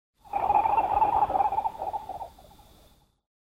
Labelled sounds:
Green Ibis (Mesembrinibis cayennensis)
- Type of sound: call
- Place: Finca La Pradera, Parroquia Remolinos, Municipio Puerto Lopez, Meta, Colombia
- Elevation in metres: 125
- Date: 2000-04-19